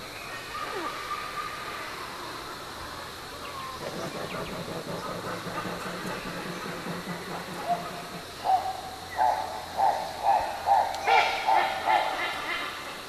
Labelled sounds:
Fischer's Turaco (Tauraco fischeri)
- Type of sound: song